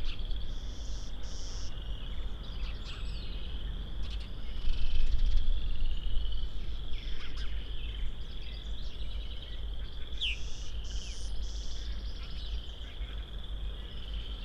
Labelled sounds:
Purple Martin (Progne subis)